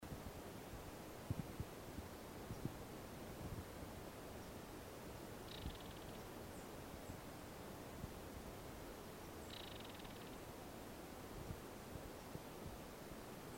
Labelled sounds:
Belted Kingfisher (Megaceryle alcyon)
- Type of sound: flight call
- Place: Bombay Hook NWR, Kent, Delaware, United States
- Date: 2012-12-28 16:35
- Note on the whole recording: Circling over and calling